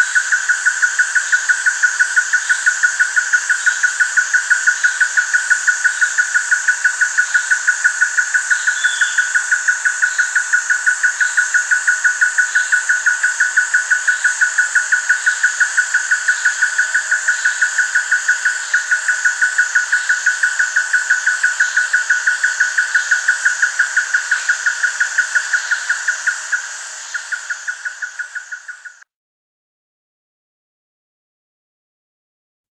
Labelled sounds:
Bornean Barbet (Psilopogon eximius)
- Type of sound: song